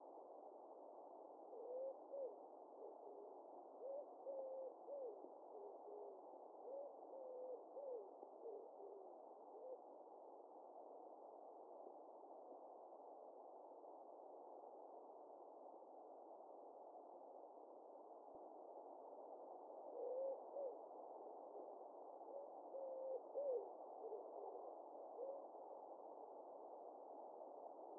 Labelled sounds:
Common Wood Pigeon (Columba palumbus)
- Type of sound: song
- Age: adult
- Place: Campo de Belchite (near Belchite), Zaragoza, Aragón, Spain
- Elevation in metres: 260
- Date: 2023-05-12 20:00